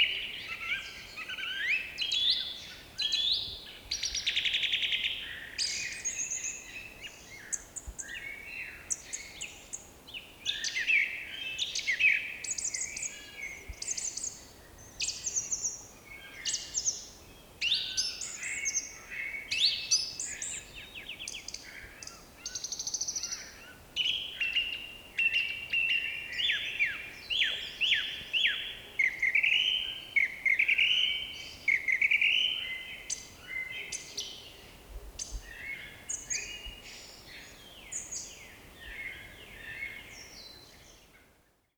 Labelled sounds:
Song Thrush (Turdus philomelos)
- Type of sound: song